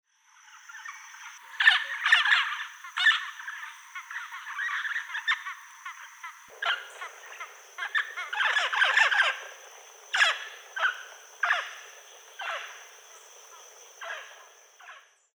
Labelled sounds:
Red-lored Amazon (Amazona autumnalis)
- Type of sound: flight call, flight calls
- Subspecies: salvini
- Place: Pichincha: Pedro Vicente de Maldonado, Ecuador
- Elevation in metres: 500
- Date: 1998-12-11